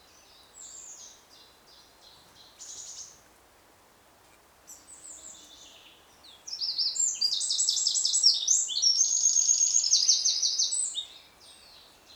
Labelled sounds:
Eurasian Wren (Troglodytes troglodytes)
- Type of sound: song